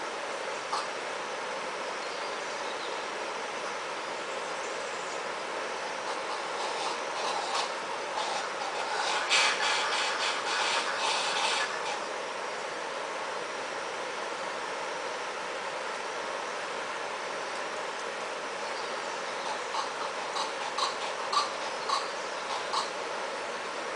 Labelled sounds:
Greater Ani (Crotophaga major)
- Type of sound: song
- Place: Barra do Rio Azul, Rio Grande do Sul, Brazil
- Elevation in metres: 340
- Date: 2013-03-06 09:37